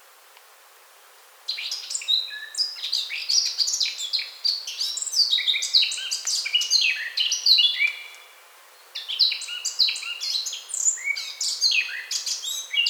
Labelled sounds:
Eurasian Blackcap (Sylvia atricapilla)
- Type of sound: song